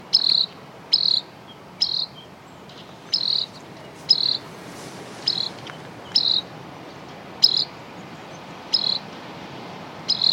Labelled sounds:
Rock Wren (Salpinctes obsoletus)
- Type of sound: call
- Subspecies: obsoletus
- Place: Rancho Palos Verdes, Los Angeles County, California, United States
- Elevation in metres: 260
- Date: 2017-09-13 07:30